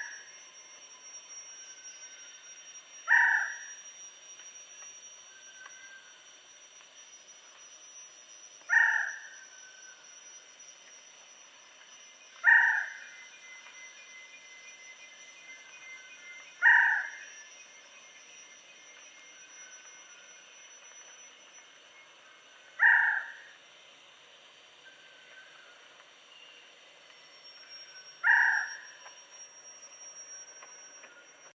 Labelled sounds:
Malayan Banded Pitta (Hydrornis irena)